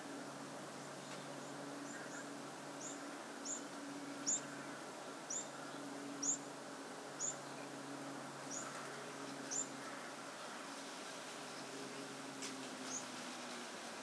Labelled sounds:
European Rock Pipit (Anthus petrosus)
- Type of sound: call, flight call
- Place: Knott End-on-Sea, Fylde, Lancashire, England, United Kingdom
- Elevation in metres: 0
- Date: 2018-11-11 08:16